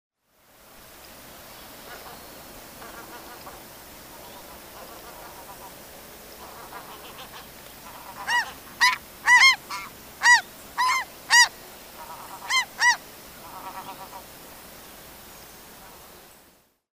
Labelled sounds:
Snow Goose (Anser caerulescens)
- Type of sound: flight call
- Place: Pintail Loop, Cameron Prairie NWR, Cameron Parish, LA, United States
- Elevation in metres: 0
- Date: 2016-12-17 12:11